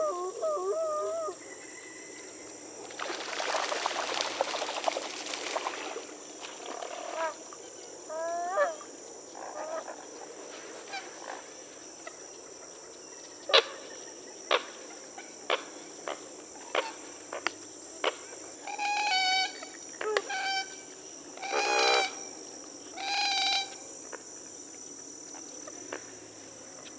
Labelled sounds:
Great Blue Heron (Ardea herodias)
- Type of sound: call
- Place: Viera Wetlands, Florida, United States
- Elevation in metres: 10
- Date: 2015-12-26 08:07
- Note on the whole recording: see photo of Great Blue Heron at potential nest site on palm tree making breeding calls neck down during calls with bill snaps and neck up with longer calls (three times in recording, including at 0:48.5), also called at 0:56.5 when a Great Blue Heron flew nearby